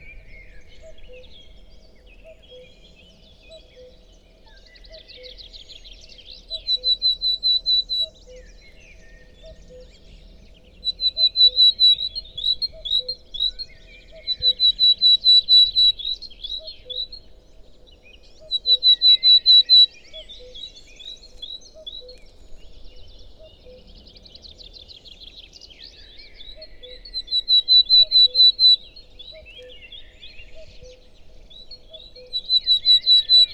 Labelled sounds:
Willow Tit (Poecile montanus)
- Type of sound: song